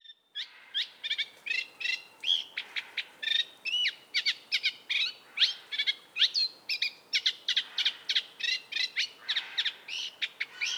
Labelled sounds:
Eurasian Reed Warbler (Acrocephalus scirpaceus)
- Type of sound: song
- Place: Gmina Wyry (near Tychy), Powiat mikołowski, śląskie, Poland
- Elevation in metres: 260
- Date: 2023-07-11 21:00
- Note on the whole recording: Forest fish ponds